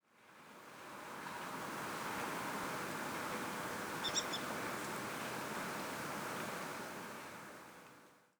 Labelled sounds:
Dusky Thrush (Turdus eunomus)
- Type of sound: call, nocturnal flight call
- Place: Tianlin Community, Shanghai, China
- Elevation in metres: 10
- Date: 2022-11-18 03:04